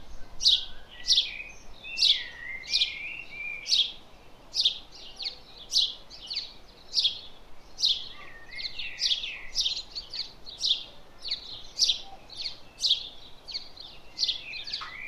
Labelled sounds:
House Sparrow (Passer domesticus)
- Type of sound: song
- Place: Grand Poitiers, Vienne, Nouvelle-Aquitaine, France
- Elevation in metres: 110
- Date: 2020-03-23 17:00